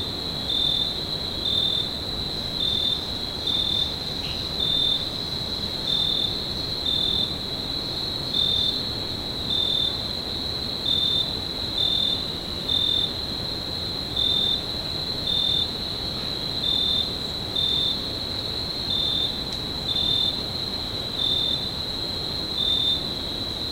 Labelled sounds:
Wattled Guan (Aburria aburri)
- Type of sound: song